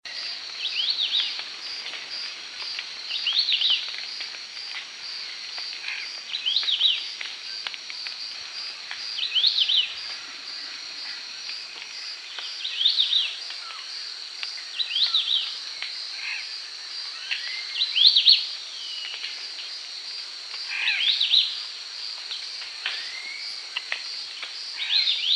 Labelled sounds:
Dusky-capped Greenlet (Pachysylvia hypoxantha)
- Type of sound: song
- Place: Parque Estadual Chandless, Santa Rosa do Purus, Acre, Brazil
- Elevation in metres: 250
- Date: 2008-08-04 9:36
- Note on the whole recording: DCB 624-9e